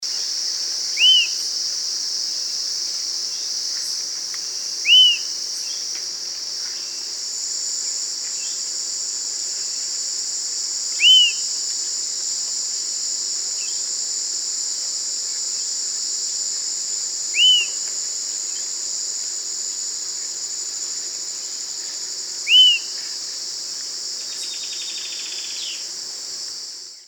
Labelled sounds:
Smoke-colored Pewee (Contopus fumigatus)
- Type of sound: Call A
- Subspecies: ardosiacus
- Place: Montezuma Peak Road, Pueblo Rico, Risaralda, W Andes - Tatama National Park, Colombia
- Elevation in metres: 1750
- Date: 2012-04-23 10:34
- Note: Montane forest edge. Perched on top of an emergent